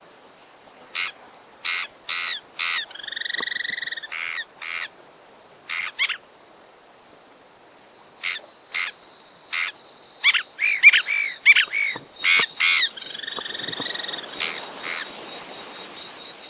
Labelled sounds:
Swainson's Flycatcher (Myiarchus swainsoni)
- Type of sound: call, duet
- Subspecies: pelzelni
- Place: 65 km E of Campo Novo do Parecís, Mato Grosso, Brazil
- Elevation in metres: 500
- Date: 2013-09-17 10:00